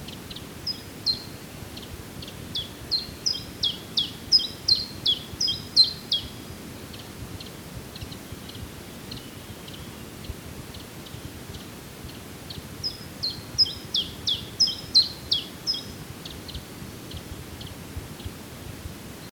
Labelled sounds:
Common Chiffchaff (Phylloscopus collybita)
- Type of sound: song